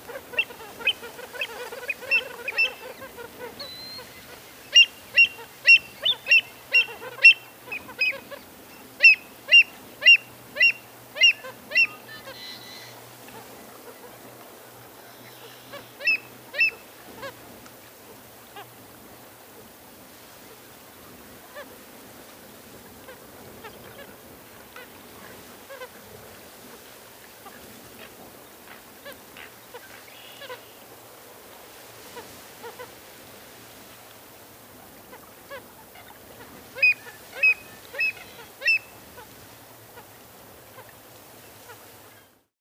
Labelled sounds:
American Avocet (Recurvirostra americana)
- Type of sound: call
- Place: Cheyenne Bottoms, Barton County, Kansas, United States
- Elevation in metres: 550
- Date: 2015-05-24 13:41
- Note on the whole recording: loud and what I presume are contact calls, a few pairs present in shallow water